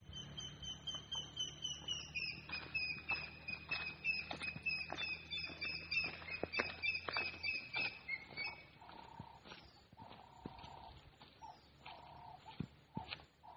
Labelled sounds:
Pale-billed Hornbill (Lophoceros pallidirostris)
- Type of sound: call
- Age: adult
- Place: Mfirisi, Wilaya ya Kilosa, Mkoa wa Morogoro, Tanzania
- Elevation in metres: 650
- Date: 2023-07-24